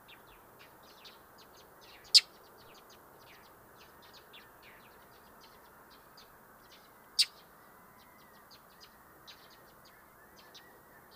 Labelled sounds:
Northern Mockingbird (Mimus polyglottos)
- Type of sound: call